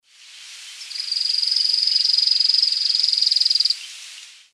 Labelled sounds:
Streak-capped Antwren (Terenura maculata)
- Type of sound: call
- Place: Yaguarete Forest, Paraguay
- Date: 2000-08-11